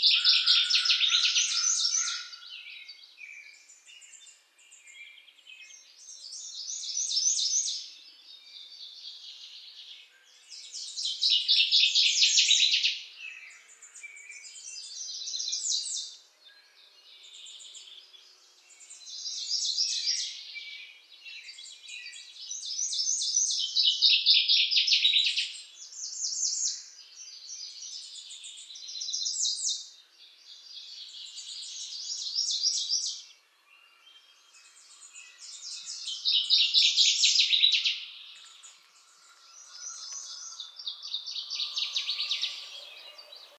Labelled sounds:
Northern Waterthrush (Parkesia noveboracensis)
- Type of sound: song